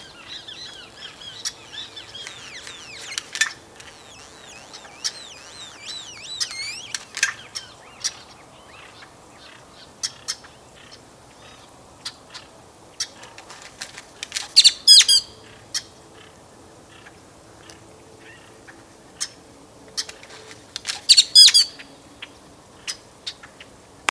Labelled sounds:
Great-tailed Grackle (Quiscalus mexicanus)
- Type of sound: call